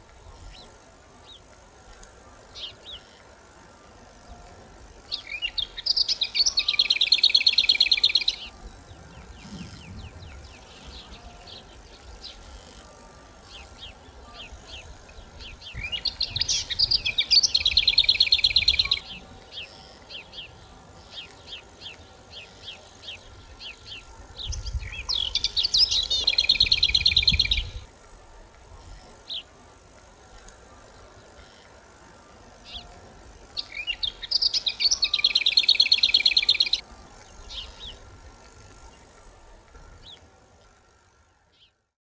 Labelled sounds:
Lesser Whitethroat (Curruca curruca)